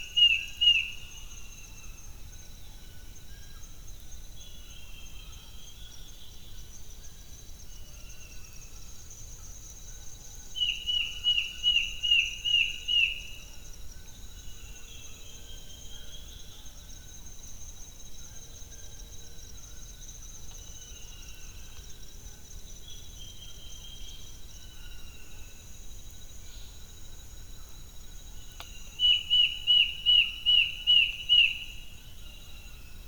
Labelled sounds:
Black-headed Antbird (Percnostola rufifrons)
- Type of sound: song